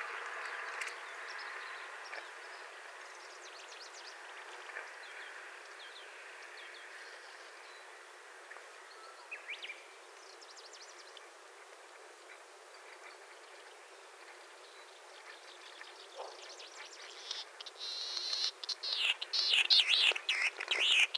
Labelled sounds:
Latham's Snipe (Gallinago hardwickii)